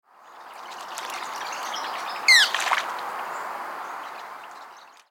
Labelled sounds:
Sora (Porzana carolina)
- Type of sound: alarm call
- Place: Minnesota Valley NWR, Old Cedar Ave Bridge, Hennepin, Minnesota, United States
- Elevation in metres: 220
- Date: 2012-09-01 06:41
- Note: A sharp call from one bird that was being chased off by another while foraging on the surface vegetation at the border of typha marsh and open water. Observed from an observation deck at the end of a wooden walkway through the marsh. There were a large number of Soras in the immediate vicinity (they were moving through in large numbers on migration). 5-10 birds were almost always foraging in sight and many more hidden in the cattails, which resulted in quite a few squabbles between individuals. Unfortunately, a fair amount of traffic noise from a nearby highway, though some low-frequency noise was filtered out